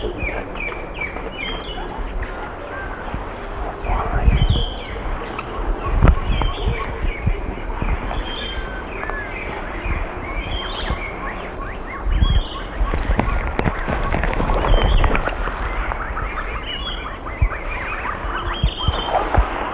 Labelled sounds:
Glossy-black Thrush (Turdus serranus)
- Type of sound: song
- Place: Ecuador Parque Nacional Podocarpus, sector Cajanuma, Loja, Ecuador
- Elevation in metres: 3000
- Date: 1996-11-15